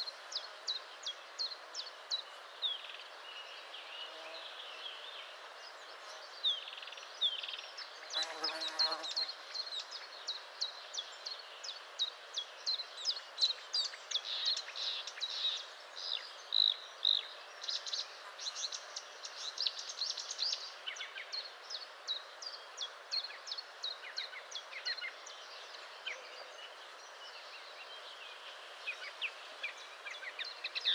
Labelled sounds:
Marsh Warbler (Acrocephalus palustris)
- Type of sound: song